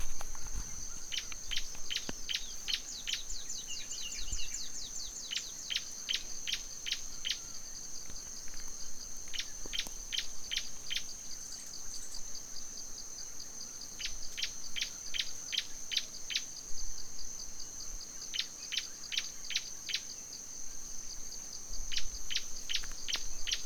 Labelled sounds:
Green-backed Camaroptera (Camaroptera brachyura)
- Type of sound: call
- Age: adult
- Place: Ntokou, Park headquarters, Congo (Brazzaville)
- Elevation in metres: 320
- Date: 2023-06-25 11:00
- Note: No filtering, only volume increase. Bird singing from bushes next to a farm field. Sunnny morning